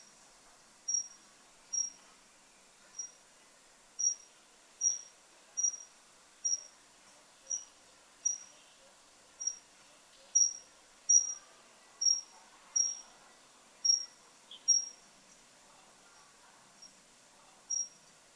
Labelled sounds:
Pale-legged Leaf Warbler (Phylloscopus tenellipes)
- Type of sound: call